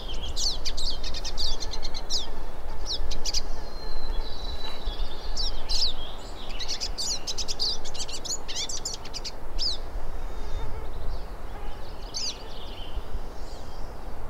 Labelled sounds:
Pine Siskin (Spinus pinus)
- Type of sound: song